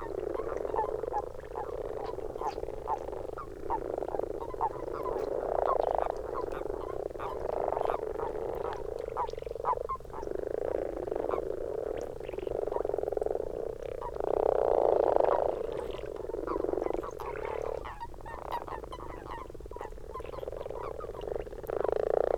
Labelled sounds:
Common Frog (Rana temporaria)
- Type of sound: advertisement call